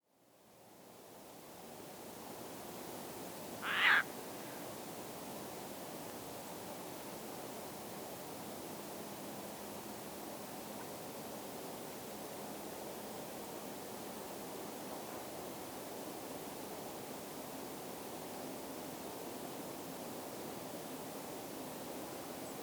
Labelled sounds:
Caspian Tern (Hydroprogne caspia)
- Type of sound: call
- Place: Rheindelta: Neuer Rhein Mündung, Hard, Vorarlberg, Austria
- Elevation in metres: 400
- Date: 2022-09-21 11:30